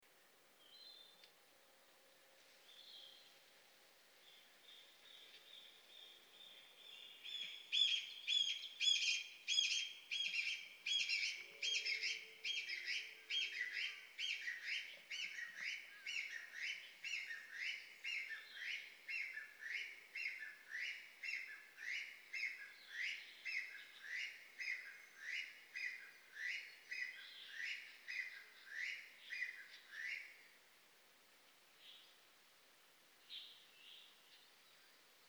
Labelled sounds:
Chinese Bamboo Partridge (Bambusicola thoracicus)
- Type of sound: song
- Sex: male
- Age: adult
- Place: Hangzhou Botanical Gardens, Hangzhou Shi, Zhejiang Sheng, China
- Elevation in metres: 10
- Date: 2020-06-05 11:59